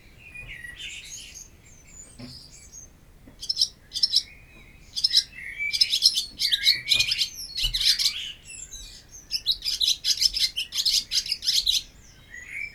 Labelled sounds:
Barn Swallow (Hirundo rustica)
- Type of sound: song